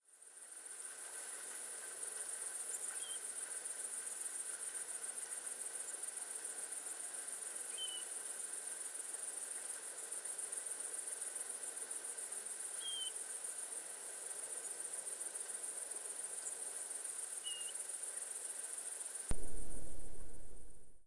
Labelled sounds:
European Golden Plover (Pluvialis apricaria)
- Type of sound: nocturnal flight call
- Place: Landsort, Nynäshamn Municipality, Stockholms län, Sweden
- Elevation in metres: 10
- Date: 2021-09-11 21:30